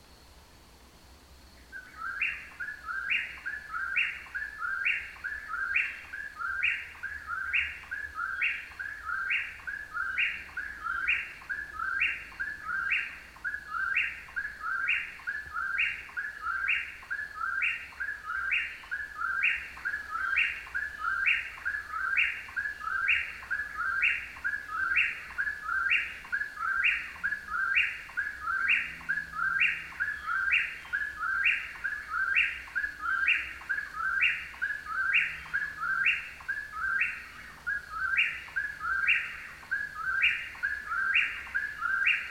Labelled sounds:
Eastern Whip-poor-will (Antrostomus vociferus)